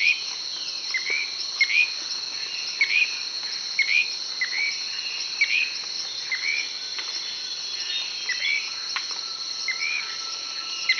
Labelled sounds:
Snow-capped Manakin (Lepidothrix nattereri)
- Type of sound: song